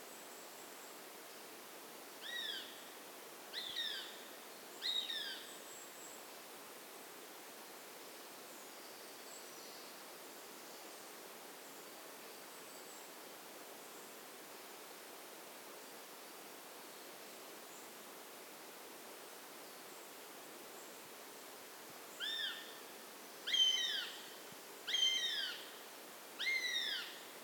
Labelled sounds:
Northern Goshawk (Accipiter gentilis)
- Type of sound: begging call